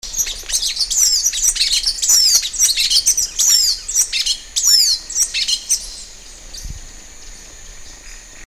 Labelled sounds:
Magpie Tanager (Cissopis leverianus)
- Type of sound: song
- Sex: female, male
- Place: Sao Jose dos Campos, state of Sao Paulo, Brazil
- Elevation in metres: 700
- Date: 2013-02-17 07:00